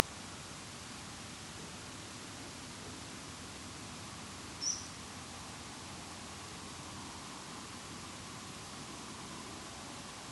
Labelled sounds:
Eurasian Coot (Fulica atra)
- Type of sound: nocturnal flight call
- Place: Great Britain, Cheshire East, England, United Kingdom
- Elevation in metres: 90
- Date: 2021-03-06 03:30
- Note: Single call, high pass filter and normalisation applied Initial thoughts were Water Pipit (Anthus spinoletta)